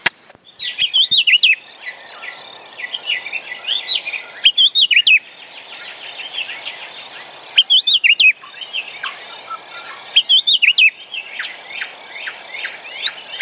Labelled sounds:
Russet-capped Tesia (Tesia everetti)
- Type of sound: song
- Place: Kelimutu, Kabupaten Ende, Nusa Tenggara Timur, Indonesia
- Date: 1998-08-26